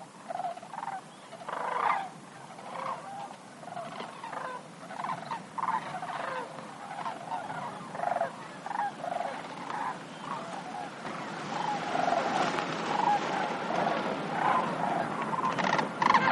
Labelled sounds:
Sandhill Crane (Antigone canadensis)
- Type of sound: call